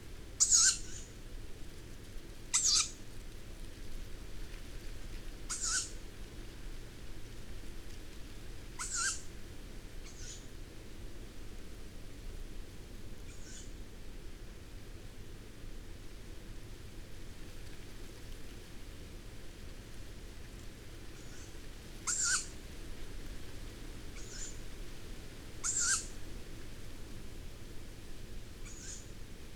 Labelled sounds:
Tawny Owl (Strix aluco)
- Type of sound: call
- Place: Ryedale District (near Helperthorpe), North Yorkshire, England, United Kingdom
- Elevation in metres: 80
- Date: 2012-07-27 22:14